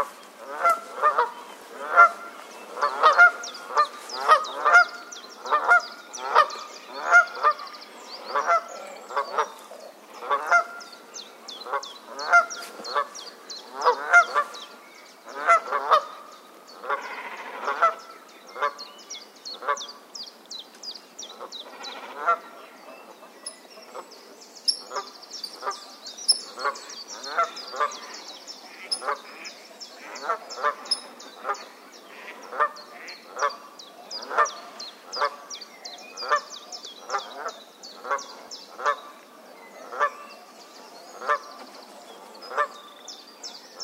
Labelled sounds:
Canada Goose (Branta canadensis)
- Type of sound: call